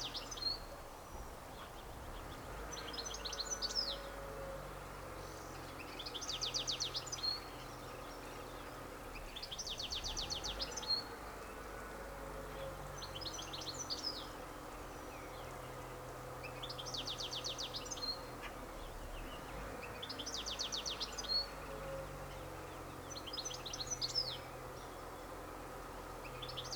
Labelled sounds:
European Goldfinch (Carduelis carduelis)